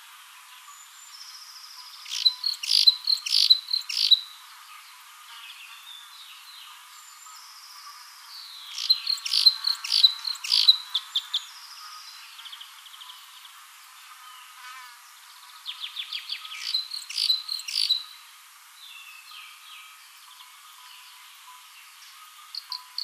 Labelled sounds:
Red Crossbill (Loxia curvirostra)
- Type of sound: song